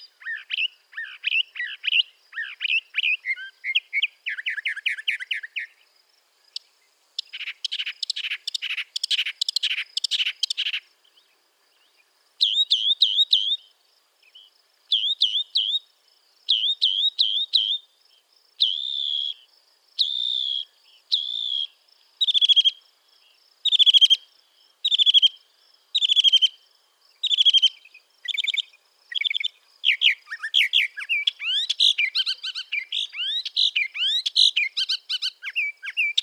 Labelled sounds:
Northern Mockingbird (Mimus polyglottos)
- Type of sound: song